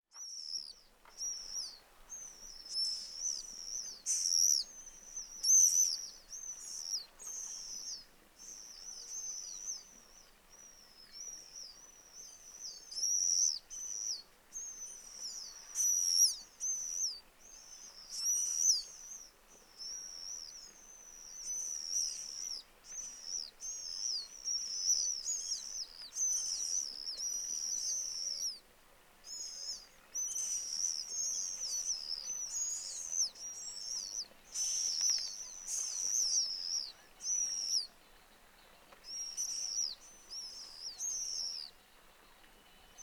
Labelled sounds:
Plain Swift (Apus unicolor)
- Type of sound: call, flight call
- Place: Isla de la Palma (near Tazacorte), Santa Cruz de Tenerife, Canarias, Spain
- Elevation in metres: 80
- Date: 2022-04-24 20:00